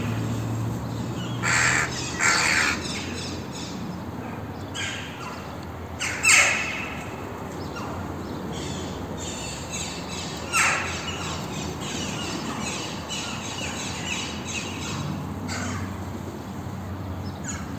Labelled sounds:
Western Jackdaw (Coloeus monedula)
- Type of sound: call, hatchling or nestling
- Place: Cuenca Alta del Manzanares (near Soto del Real), Madrid, Comunidad de Madrid, Spain
- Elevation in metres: 950
- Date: 2020-06-20 11:34